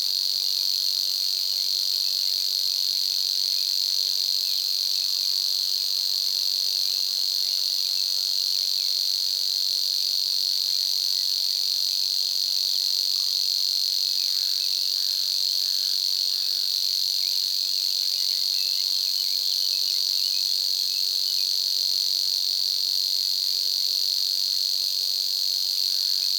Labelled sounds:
Savi's Warbler (Locustella luscinioides)